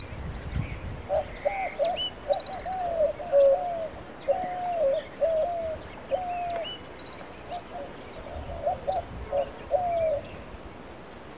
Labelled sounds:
White-winged Dove (Zenaida asiatica)
- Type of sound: song
- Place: San Juan del Prado area, Nuevo Leon, Mexico
- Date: 2000-05-31 07:00
- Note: ID certainty 100%. (Archiv. tape 101 side B track 51 seq. B)